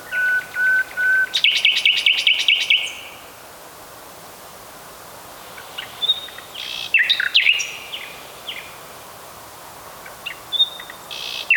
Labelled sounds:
Common Nightingale (Luscinia megarhynchos)
- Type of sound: song